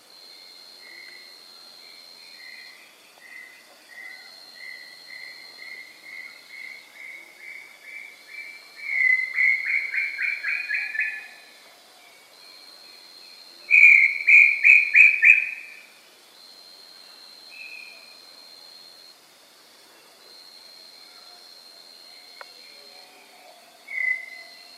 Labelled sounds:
Brown Tinamou (Crypturellus obsoletus)
- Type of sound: song